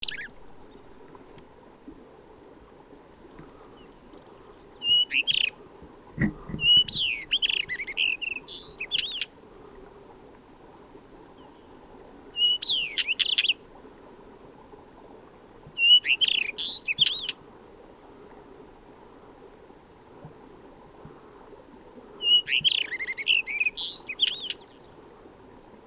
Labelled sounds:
Northern Wheatear (Oenanthe oenanthe)
- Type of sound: song
- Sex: male
- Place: La Vanoise National Park (near Termignon), Savoie, Rhone-Alpes, France
- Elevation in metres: 2400
- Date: 2013-06-25 04:30